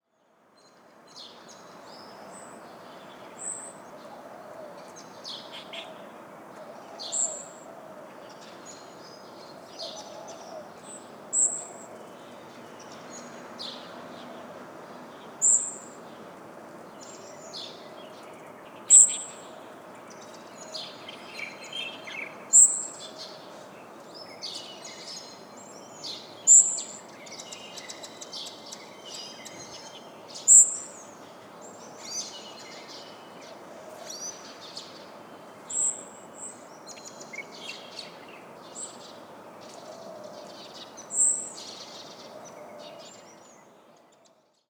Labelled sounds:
Grey-backed Thrush (Turdus hortulorum)
- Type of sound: call
- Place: Tianlin Community, Shanghai, China
- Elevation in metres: 10
- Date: 2023-01-09 07:30
- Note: unattended recording, urban habitat originally ID as T. cardis, more likely hortulorum